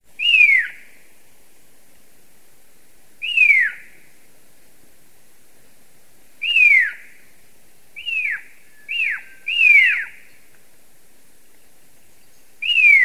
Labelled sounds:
Ocellated Tapaculo (Acropternis orthonyx)
- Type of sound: call
- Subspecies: infuscatus
- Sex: female, male
- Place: Bellavista, Tandayapa, Ecuador
- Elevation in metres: 2300
- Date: 2013-02-12 15:30
- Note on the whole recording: pair calling after playback of own song